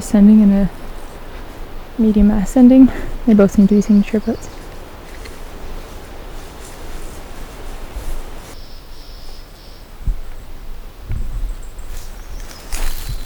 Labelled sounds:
White-throated Sparrow (Zonotrichia albicollis)
- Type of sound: song